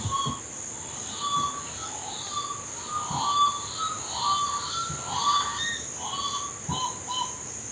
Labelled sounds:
Channel-billed Cuckoo (Scythrops novaehollandiae)
- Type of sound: flight call
- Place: Lumi, Aitape-Lumi District, Sandaun Province, Papua New Guinea
- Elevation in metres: 500
- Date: 2023-06-21 09:50
- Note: Several birds seen in flight